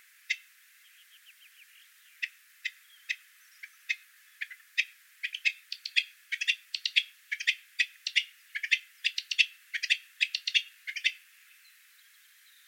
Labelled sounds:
Rock Partridge (Alectoris graeca)
- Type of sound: song